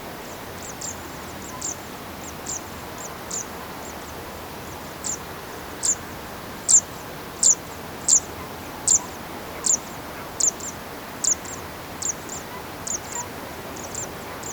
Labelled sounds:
Zitting Cisticola (Cisticola juncidis)
- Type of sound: flight call
- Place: Marjal dels Moros (Sagunt), Valencia, Comunidad Valenciana, Spain
- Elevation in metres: 0
- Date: 2020-06-11 08:08